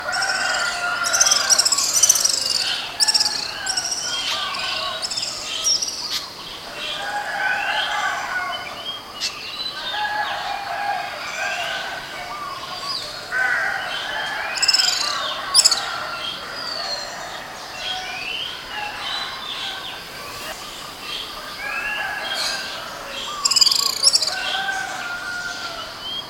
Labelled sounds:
House Swift (Apus nipalensis)
- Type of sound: song
- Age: adult
- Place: Cha-am, Cha-am District, Phetchaburi, Thailand
- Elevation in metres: 0
- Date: 2021-07-06 06:30